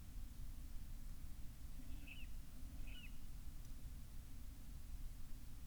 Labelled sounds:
Water Rail (Rallus aquaticus)
- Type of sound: nocturnal flight call
- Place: Orvelte, Midden-Drenthe, Drenthe, Netherlands
- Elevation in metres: 10
- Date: 2024-03-20 02:30